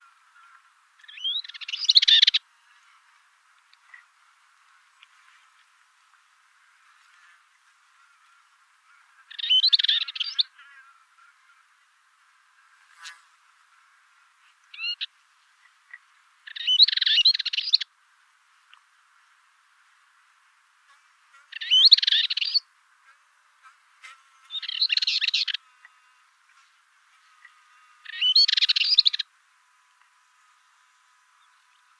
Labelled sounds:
Dartford Warbler (Curruca undata)
- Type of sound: call, song
- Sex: male
- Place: Isola del Giglio, Provincia di Grosseto, Toscana, Italy
- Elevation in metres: 130
- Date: 2015-03-30 14:30